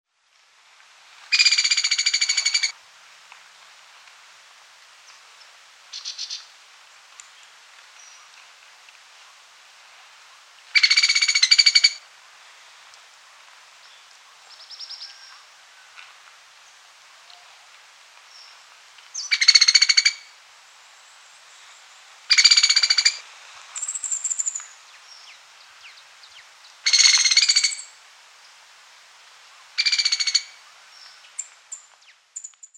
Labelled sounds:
Rufous-bellied Woodpecker (Dendrocopos hyperythrus)
- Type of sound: song
- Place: Mount Victoria, Myanmar
- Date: 2006-12-18